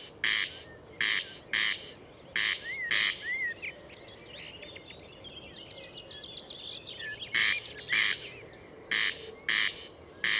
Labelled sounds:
Corn Crake (Crex crex)
- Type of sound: song